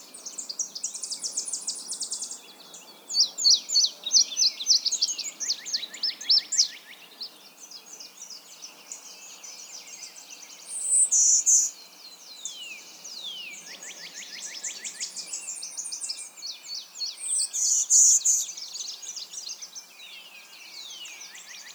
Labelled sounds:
Golden-winged Warbler (Vermivora chrysoptera)
- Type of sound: song